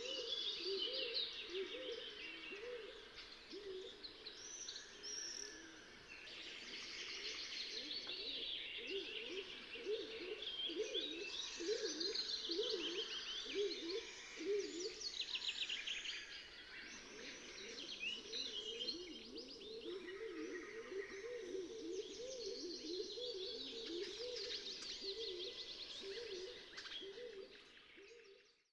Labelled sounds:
Stock Dove (Columba oenas)
- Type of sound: song